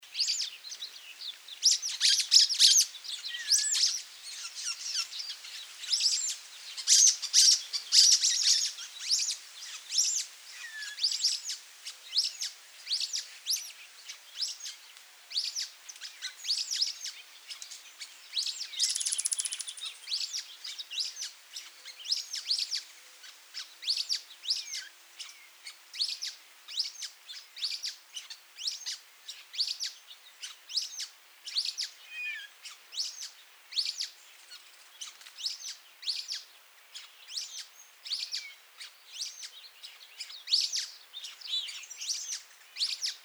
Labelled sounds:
Sulphur-bellied Flycatcher (Myiodynastes luteiventris)
- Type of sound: begging call, call
- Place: Portal, Arizona, United States
- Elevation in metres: 1400
- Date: 2012-08-11 16:08
- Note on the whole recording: family group of 4 that had moved at least a half kilometer from nest area; one of several cuts on this date of this same family group; some interaction calls as well as begging calls